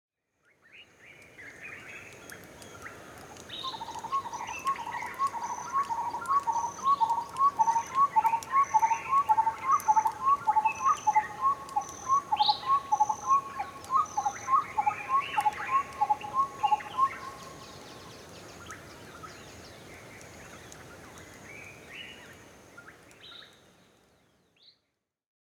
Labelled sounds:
Black-collared Barbet (Lybius torquatus)
- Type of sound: song
- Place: Makhado Local Municipality (near Louis Trichardt), Vhembe District Municipality, Limpopo, South Africa
- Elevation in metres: 1100
- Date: 2023-09-02 17:00